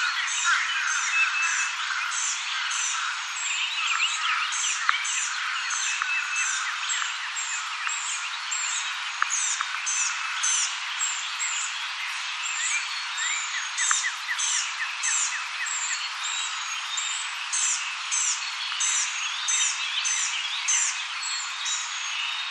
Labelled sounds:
Blue-grey Gnatcatcher (Polioptila caerulea)
- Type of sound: song